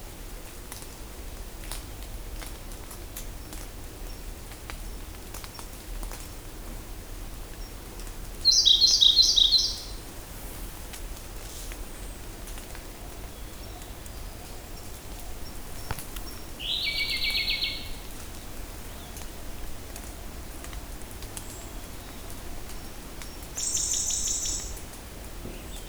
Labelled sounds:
Siberian Blue Robin (Larvivora cyane)
- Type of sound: song